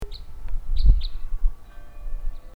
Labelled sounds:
Red Crossbill (Loxia curvirostra)
- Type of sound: flight call
- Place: Lerwick, Shetland Islands, Scotland, United Kingdom
- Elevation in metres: 0
- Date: 2020-06-17 14:00
- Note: Calls from bird flying over; also bell